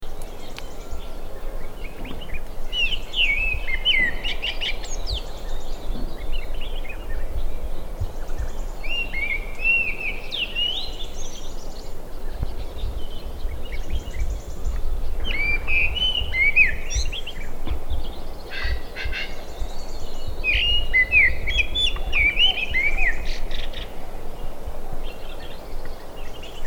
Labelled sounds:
Grey-winged Blackbird (Turdus boulboul)
- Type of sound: song
- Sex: male
- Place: Hills west of Shuhe, near Lijiang, Yunnan, China
- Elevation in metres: 2650
- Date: 2012-06-08 08:20
- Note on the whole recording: Different bird from XC111271. Presumed to be a male